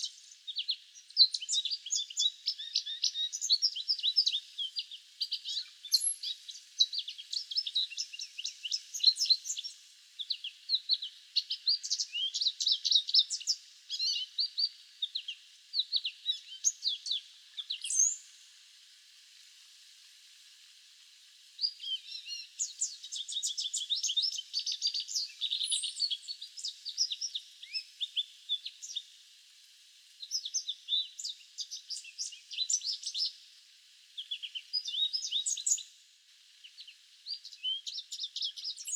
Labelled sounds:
American Goldfinch (Spinus tristis)
- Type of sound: song